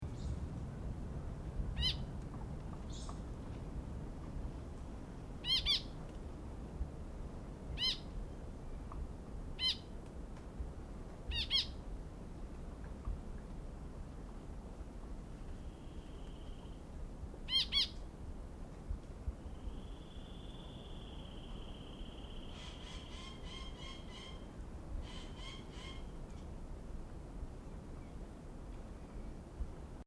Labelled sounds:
Mountain Firetail (Oreostruthus fuliginosus)
- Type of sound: call
- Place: Kumul Lodge, Enga province, Papua New Guinea
- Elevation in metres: 2800
- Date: 2017-08-19 15:30